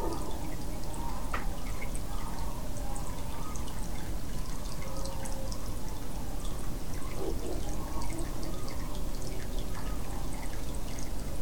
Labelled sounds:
Common Crane (Grus grus)